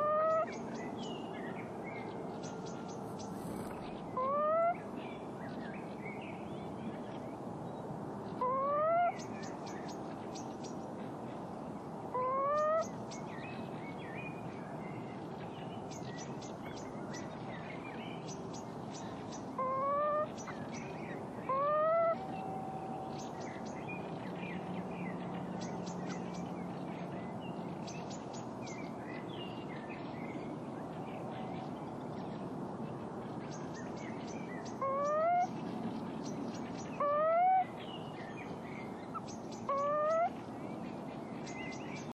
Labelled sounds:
Little Owl (Athene noctua)